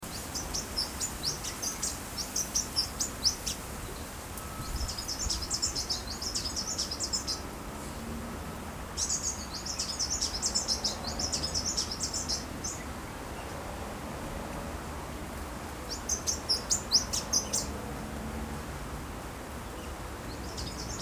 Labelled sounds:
Pin-tailed Whydah (Vidua macroura)
- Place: Intaka Island (Century City), Milnerton, Western Cape, South Africa
- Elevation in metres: 20
- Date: 2021-01-02 07:00